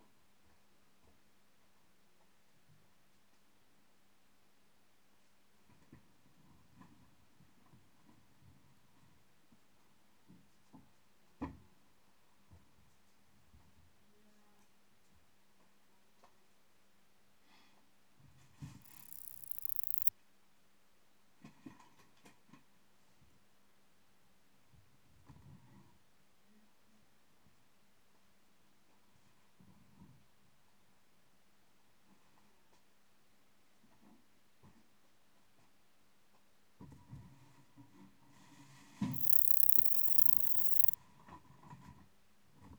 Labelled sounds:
Prenj Meadow Bush-cricket (Metrioptera prenjica)
- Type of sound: calling song